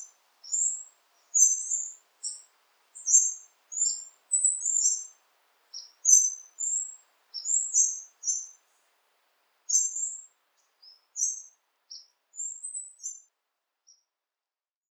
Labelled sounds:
Buff-throated Saltator (Saltator maximus)
- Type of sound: song